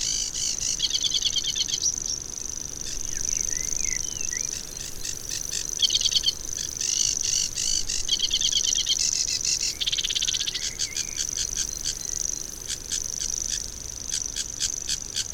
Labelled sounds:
Sedge Warbler (Acrocephalus schoenobaenus)
- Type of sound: song